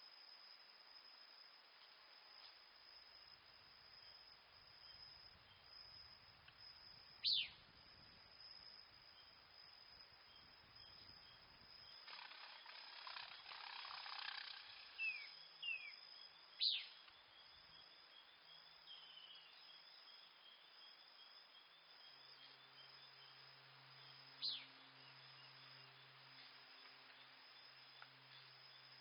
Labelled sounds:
Mountain Elaenia (Elaenia frantzii)
- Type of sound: call